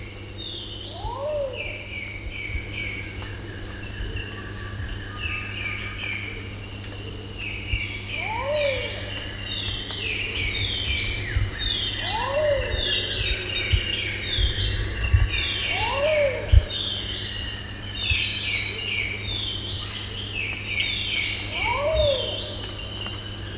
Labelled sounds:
Long-tailed Potoo (Nyctibius aethereus)
- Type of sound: call
- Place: Cocha Cashu Biological Station, Manu National Park, Peru
- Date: 2001-09-18 05:30
- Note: series of calls at dawn. Habitat: Evergreen lowland forest, Flood plain forest. Ref: CC8A527